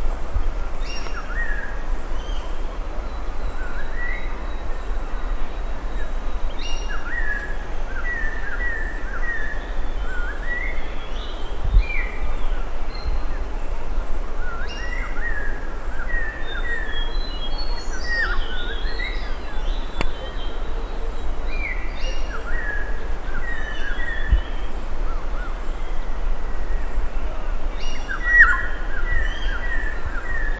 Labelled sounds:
Maroon Oriole (Oriolus traillii)